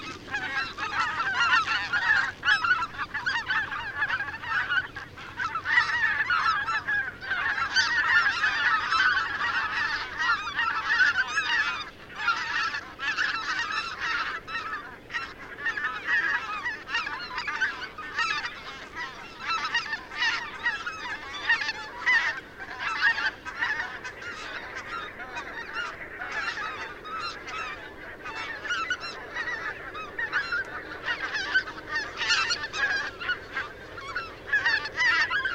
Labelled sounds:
Greater White-fronted Goose (Anser albifrons)